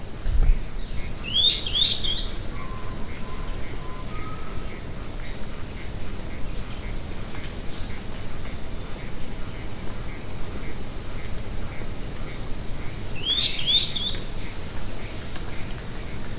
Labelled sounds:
Wedge-billed Woodcreeper (Glyphorynchus spirurus)
- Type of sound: song
- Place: CICRA, PE, Peru
- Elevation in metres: 350
- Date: 2007-09-10 08:04
- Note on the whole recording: Certainty: 95%. Habitat: Bamboo. Weather: Hot, humid. Perch height: ?m. Distance to observer: ?m. Id-ed by: Voice. Sex of main vocalizer: ?. Number vocalizing: 1